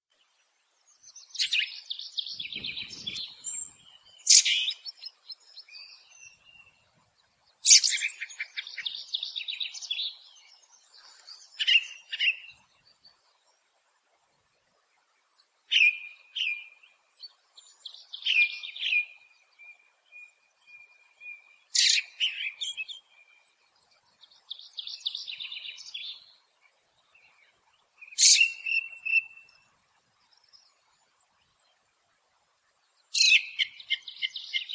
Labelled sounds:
Ring Ouzel (Turdus torquatus)
- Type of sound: song
- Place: Feldberg, Schwarzwald (Blackwood Forest), Germany
- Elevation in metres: 1300
- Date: 2010-06-25 12:00